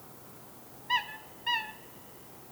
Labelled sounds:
Eurasian Coot (Fulica atra)
- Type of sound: nocturnal flight call
- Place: Arrondissement Brugge (near Brugge), West-Vlaanderen, Vlaams Gewest, Belgium
- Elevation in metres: 10
- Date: 2024-04-22 00:00